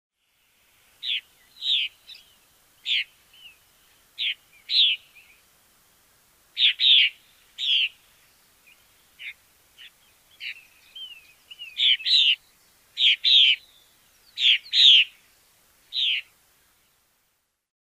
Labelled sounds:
Grey-breasted Martin (Progne chalybea)
- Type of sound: Alarm call
- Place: Estancia El Potrero (alrededores casco), Gualeguaychu, Entre Rios, Argentina
- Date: 2008-11-26